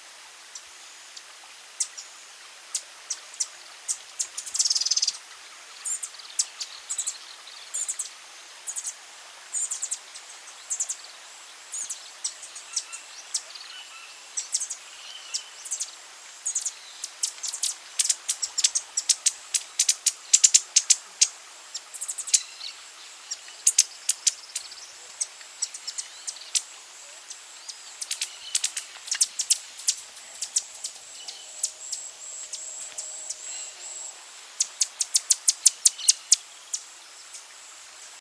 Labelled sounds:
Hooded Tanager (Nemosia pileata)
- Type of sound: call